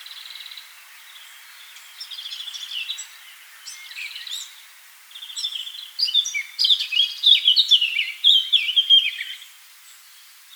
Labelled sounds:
Eurasian Blackcap (Sylvia atricapilla)
- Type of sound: song